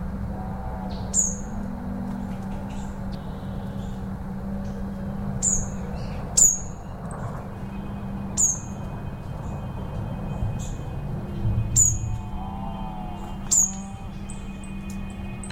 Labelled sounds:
White-rimmed Warbler (Myiothlypis leucoblephara)